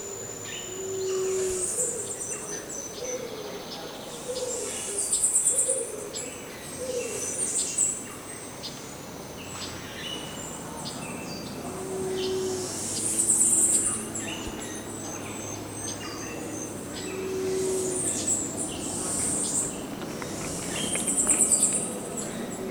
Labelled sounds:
Key West Quail-Dove (Geotrygon chrysia)
- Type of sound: song